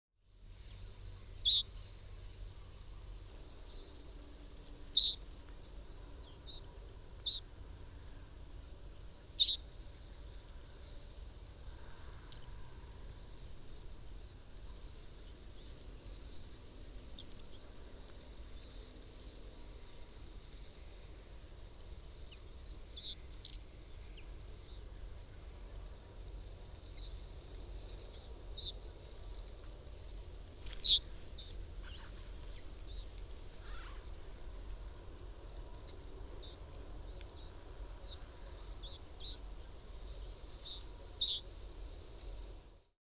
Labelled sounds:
Common Reed Bunting (Emberiza schoeniclus)
- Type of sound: call
- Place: Walsoorden, Hulst, Zeeland, Netherlands
- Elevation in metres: 0
- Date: 2020-12-13 09:00
- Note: Single bird perched in a small willow (with more birds in the distance)